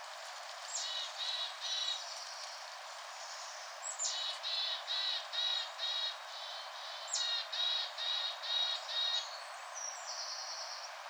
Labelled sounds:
Willow Tit (Poecile montanus)
- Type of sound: alarm call, call
- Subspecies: kleinschmidti
- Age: adult
- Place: Loch Ken, Dumfries and Galloway, Scotland, United Kingdom
- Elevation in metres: 60
- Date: 2024-03-04 14:27
- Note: tchay-tchay-tchay calls from a resident pair